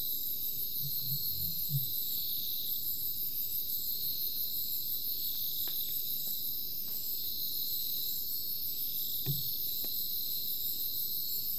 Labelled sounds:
Southern Cassowary (Casuarius casuarius)
- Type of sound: call